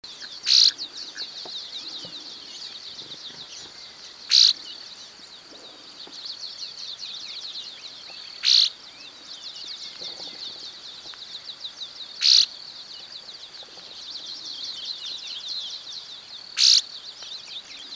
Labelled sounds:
Southern Rough-winged Swallow (Stelgidopteryx ruficollis)
- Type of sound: call
- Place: Parque Nacional da Serra da Canastra, São Roque de Minas, Minas Gerais, Brazil
- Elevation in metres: 1300
- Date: 2002-10-30 06:09
- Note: Upper park - cerrado campo sujo / campo limpo